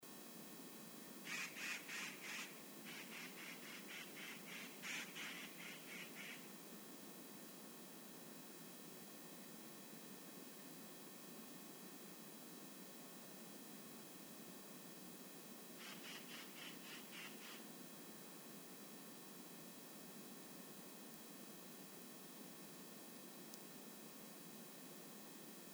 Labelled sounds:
Grey Treepie (Dendrocitta formosae)
- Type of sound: call
- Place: Mount Victoria, Myanmar
- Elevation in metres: 2200
- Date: 2014-12-06 17:05